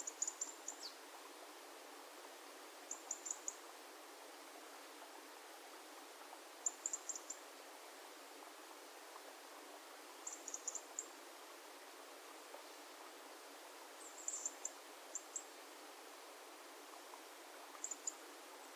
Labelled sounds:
Marsh Tit (Poecile palustris)
- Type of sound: call